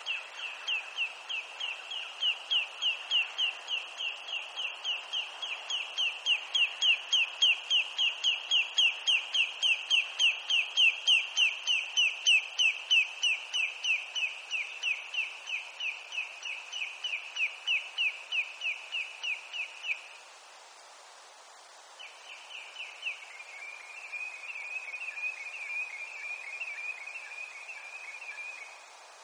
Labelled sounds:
Lesser Yellowlegs (Tringa flavipes)